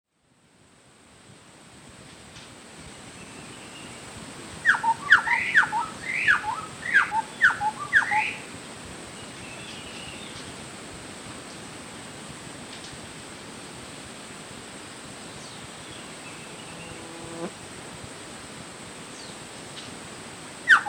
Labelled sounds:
Javan Scimitar Babbler (Pomatorhinus montanus)
- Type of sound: song
- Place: Cibodas, Java, Indonesia